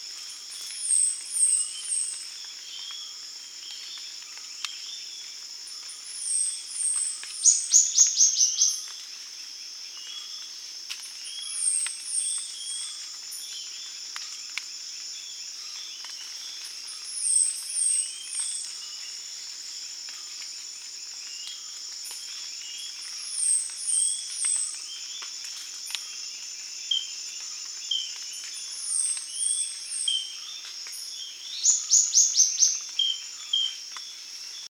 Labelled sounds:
Plain Xenops (Xenops minutus)
- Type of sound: song